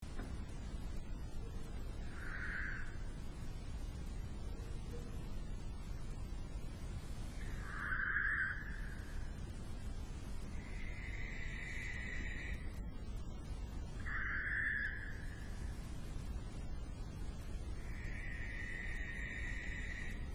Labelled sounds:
Western Barn Owl (Tyto alba)
- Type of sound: duet, flight call, song
- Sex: female, male
- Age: adult
- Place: Úherce, Plzeň-sever, Plzeňský kraj, Czech Republic
- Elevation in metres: 340
- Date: 2023-03-23 04:00
- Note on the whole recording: The male songs to the female near the nest box